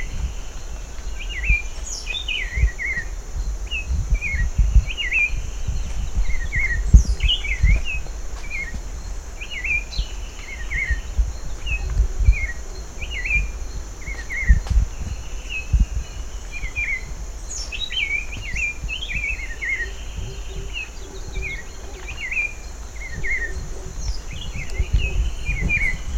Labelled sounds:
Buff-throated Saltator (Saltator maximus)